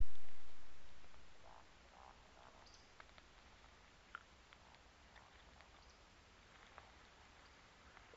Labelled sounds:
Eurasian Woodcock (Scolopax rusticola)
- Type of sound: flight call
- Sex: male
- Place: Poretskiy rayon, Chuvashia, Russian Federation
- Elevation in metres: 80
- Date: 2013-04-20 21:00